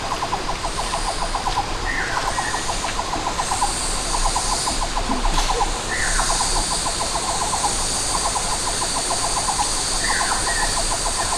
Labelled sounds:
Chinese Barbet (Psilopogon faber)
- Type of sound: song
- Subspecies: sini
- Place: Jiuliushan NR, Jiangxi, China
- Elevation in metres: 400
- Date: 2017-05-03 10:30